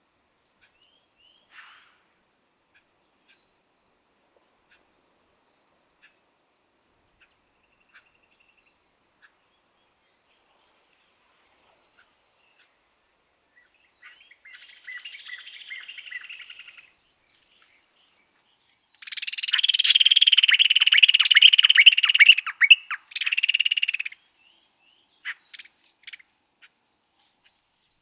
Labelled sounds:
Sclater's Wren (Campylorhynchus humilis)
- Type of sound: song